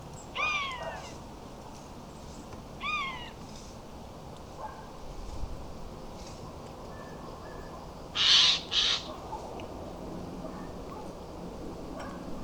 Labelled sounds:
Eurasian Jay (Garrulus glandarius)